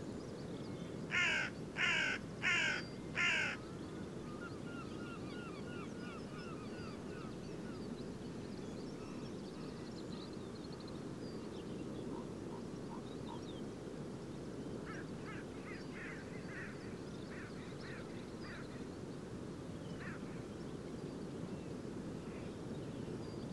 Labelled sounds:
Dunnock (Prunella modularis)
- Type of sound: song